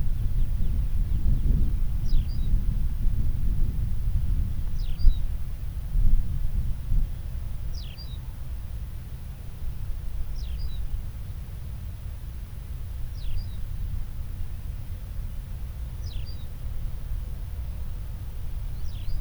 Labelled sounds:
Tawny Pipit (Anthus campestris)
- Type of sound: song